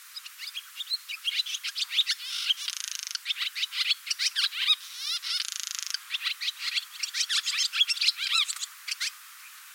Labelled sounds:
Barn Swallow (Hirundo rustica)
- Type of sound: song
- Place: Sanvensa, Aveyron, Midi-Pyrénées, France
- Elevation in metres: 420
- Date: 2015-07-31 08:00